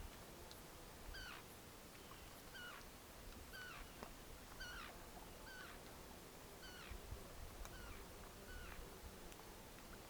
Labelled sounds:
Common Tern (Sterna hirundo)